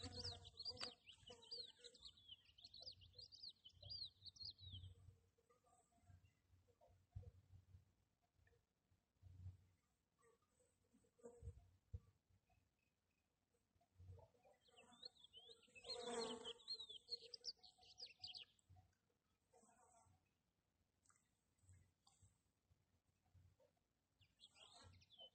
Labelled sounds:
Thekla's Lark (Galerida theklae)
- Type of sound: song